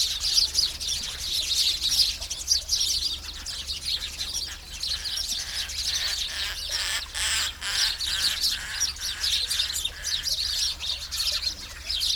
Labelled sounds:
House Sparrow (Passer domesticus)
- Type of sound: call